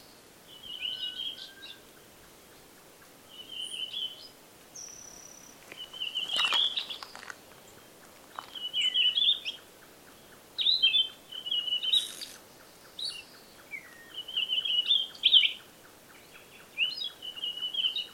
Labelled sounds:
Glossy-black Thrush (Turdus serranus)
- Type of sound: song
- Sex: male
- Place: Yanayacu Biol. Stat., Cosanga, Provincia de Napo, Ecuador
- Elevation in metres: 2100
- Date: 2009-11-26 05:30